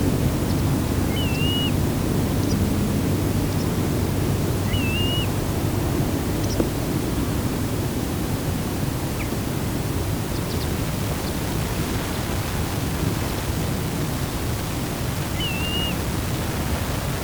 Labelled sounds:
Grey Plover (Pluvialis squatarola)
- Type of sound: flight call
- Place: Arrondissement de Lille (near Bouvines), Nord, Hauts-de-France, France
- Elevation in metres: 50
- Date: 2022-09-25 10:07